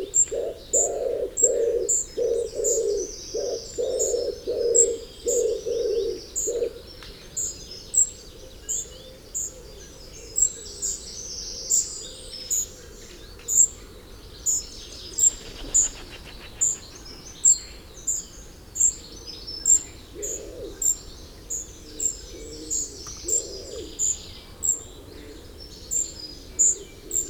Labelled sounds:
Spotted Flycatcher (Muscicapa striata)